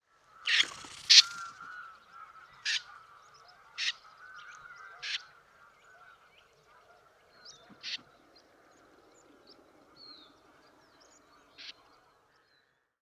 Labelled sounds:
Common Snipe (Gallinago gallinago)
- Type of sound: call, flight call, take-off call
- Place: Tullgarn, Hölö, Södermanland, Sweden
- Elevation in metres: 0
- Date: 2021-09-26 07:05
- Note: Recorded: • scaipe call or take-off call, schkap or äätsch, e.g. at 0:00.4 and 0:03.8 General observations: Wet pastures close to a shallow sea bay. Common Snipe calls when flushed by recordist. Clear skies. Temperature: 7°C/44.6°F. No wind. Other distinguishable species: • Canada Goose, Branta canadensis, call, gorrrack, at 0:01.3 (vaguely) • Meadow Pipit, Anthus pratensis, flight call, ist ist, at e.g. 0:03.2 (vaguely) • Common Chiffchaff, Phylloscopus collybita, call, hweet, at e.g. 0:06.2 (vaguely) • Eurasian Siskin, Spinus spinus, call, ti-lu, at e.g. 0:10.0 (vaguely) Sound classification and rendering: NatureGuides, 2020, Birds of Western Palearctic, AppStore Recording equipment: Dodotronic Hi-sound Stereo AOL Parabolic Microphone, Sony PCM-A10 Recorder